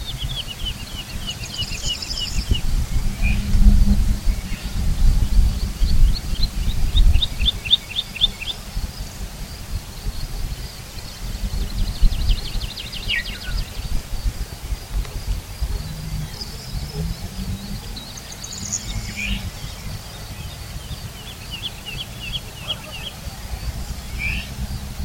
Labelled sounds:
Woodlark (Lullula arborea)
- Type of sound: song